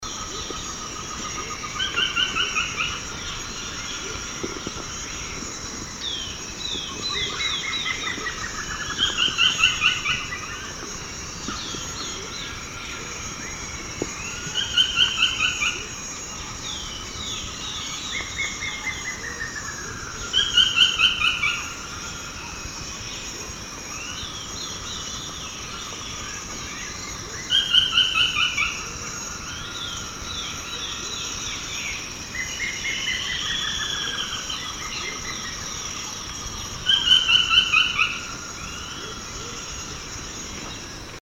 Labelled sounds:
Buff-throated Foliage-gleaner (Automolus ochrolaemus)
- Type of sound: song
- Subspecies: pallidigularis
- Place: Guayas: Río California, Ecuador
- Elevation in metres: 200
- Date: 1992-07-14